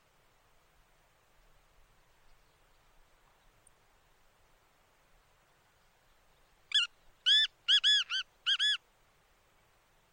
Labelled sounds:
Black Francolin (Francolinus francolinus)